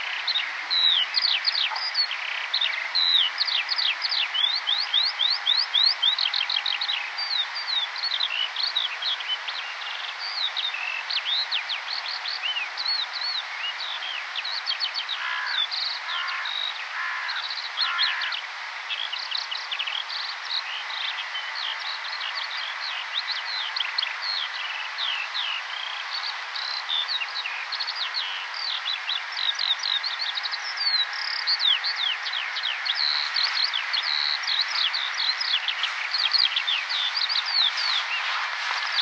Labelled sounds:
Eurasian Skylark (Alauda arvensis)
- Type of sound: song